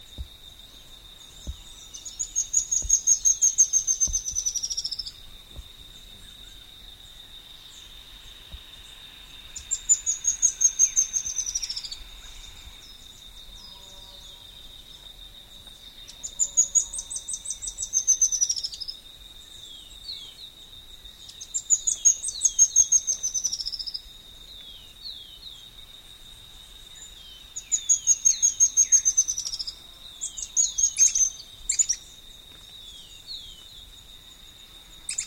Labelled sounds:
Ash-browed Spinetail (Cranioleuca curtata)
- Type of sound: song
- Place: Tena, Laguna de pedro palo, Cundinamarca, Colombia
- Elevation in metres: 2000
- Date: 2005-08-22 5:54